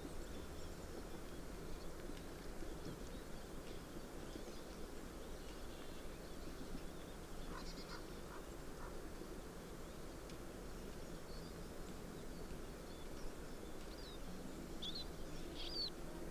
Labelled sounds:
Eurasian Three-toed Woodpecker (Picoides tridactylus)